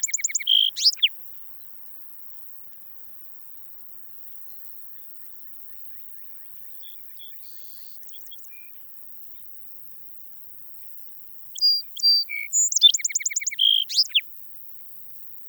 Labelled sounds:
Song Sparrow (Melospiza melodia)
- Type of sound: song